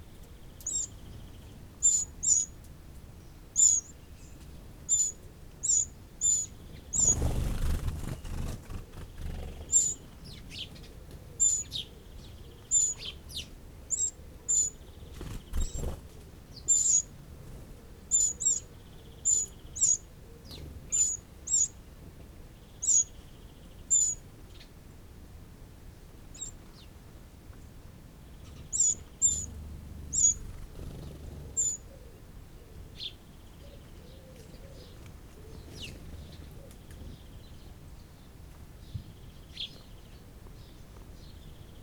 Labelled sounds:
Eurasian Wren (Troglodytes troglodytes)
- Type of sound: call